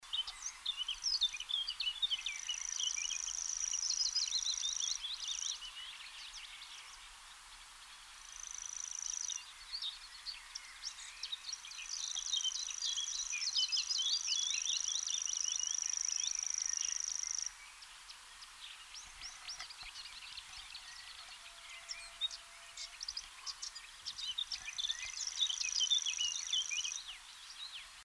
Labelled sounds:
Common Grasshopper Warbler (Locustella naevia)
- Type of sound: song
- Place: Bavaria (near Murnau am Staffelsee), Oberbayern, Bayern, Germany
- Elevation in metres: 650
- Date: 2017-05-23 05:30